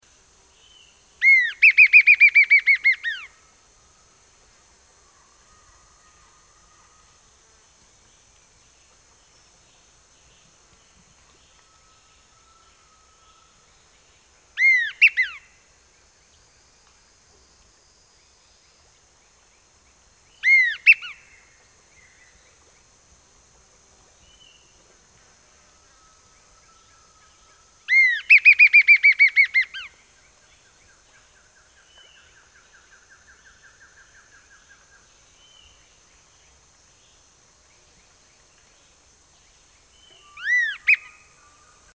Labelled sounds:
White-rumped Sirystes (Sirystes albocinereus)
- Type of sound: song
- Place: Yasuní Research Station, Parque Nacional Yasuní, Orellana, Ecuador
- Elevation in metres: 250
- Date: 2010-08-22 16:00